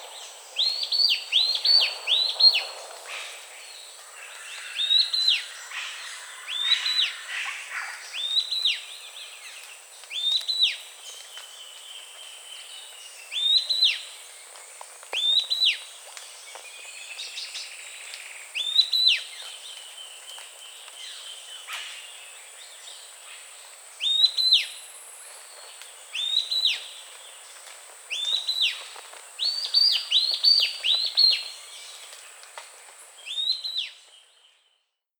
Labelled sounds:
Dot-backed Antbird (Hylophylax punctulatus)
- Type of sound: song
- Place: Mariscal Ramón Castilla Province, Loreto, Peru
- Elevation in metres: 80
- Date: 2018-10-04 08:00